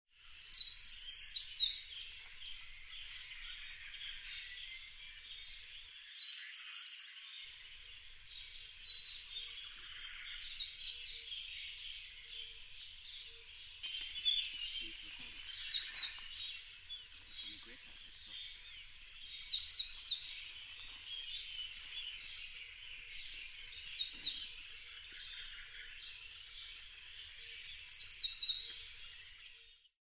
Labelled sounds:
Superb Sunbird (Cinnyris superbus)
- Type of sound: song
- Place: Atewa Range, Sagyimase, Ghana
- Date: 2022-03-11 07:30